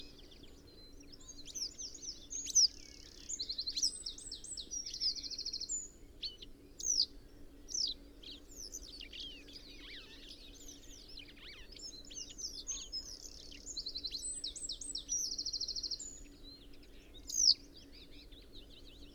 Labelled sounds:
Western Yellow Wagtail (Motacilla flava)
- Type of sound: call, flight call, song
- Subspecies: flavissima
- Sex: male
- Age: adult
- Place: Ryedale District (near Helperthorpe), North Yorkshire, England, United Kingdom
- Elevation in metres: 80
- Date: 2020-04-26 07:10
- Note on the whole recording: Yellow wagtail call ... song ... dpa 4060s in parabolic on tripod to MixPre3 ... not edited ... background noise